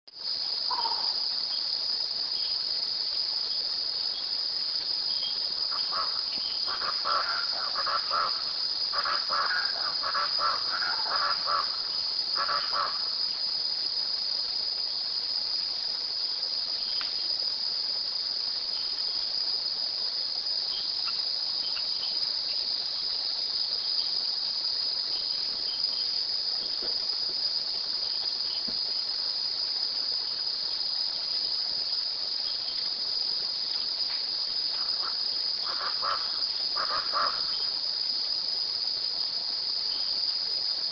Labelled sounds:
Chestnut-headed Chachalaca (Ortalis ruficeps)
- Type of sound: song
- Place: Rio Novo, ESEC Terra do Meio, Altamira/PA, Brazil
- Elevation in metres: 156
- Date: 2008-03-17 01:35